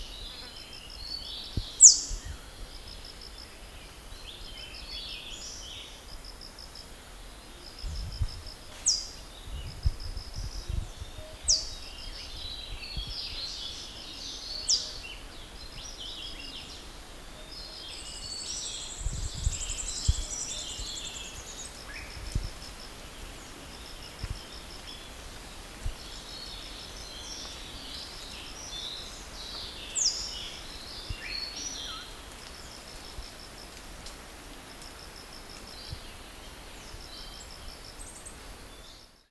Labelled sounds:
Wetar Myzomela (Myzomela kuehni)